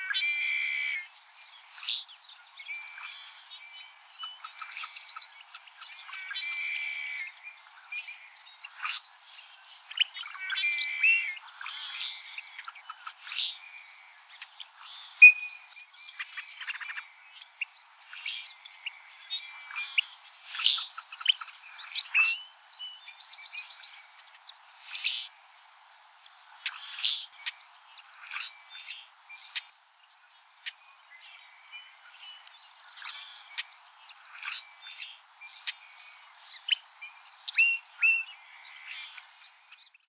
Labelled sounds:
Song Sparrow (Melospiza melodia)
- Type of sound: song